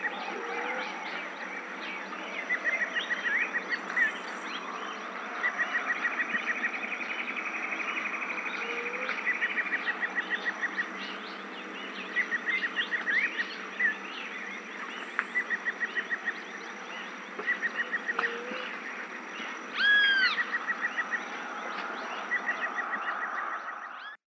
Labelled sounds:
Northern White-fringed Antwren (Formicivora intermedia)
- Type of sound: song